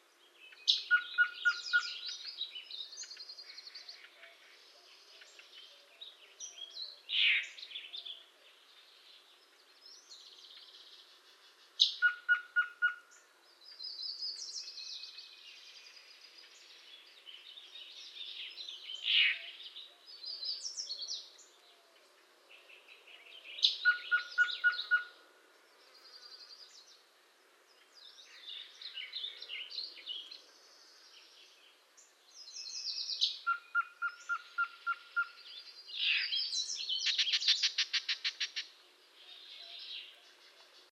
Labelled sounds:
Yellow-breasted Chat (Icteria virens)
- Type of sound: song